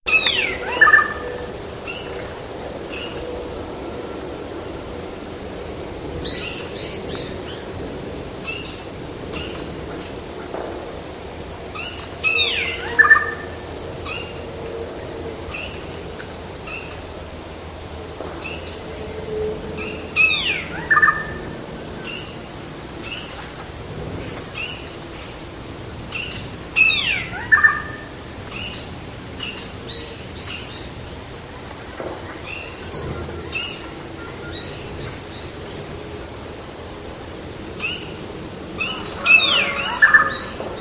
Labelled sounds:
Moustached Wren (Pheugopedius genibarbis)
- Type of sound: call
- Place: Rosário Oeste, Mato Grosso, Brazil
- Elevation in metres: 200
- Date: 2013-08-06 08:00